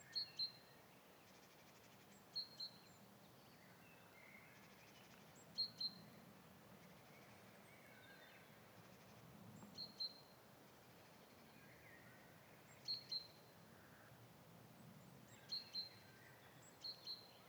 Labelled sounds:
Great Tit (Parus major)
- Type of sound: call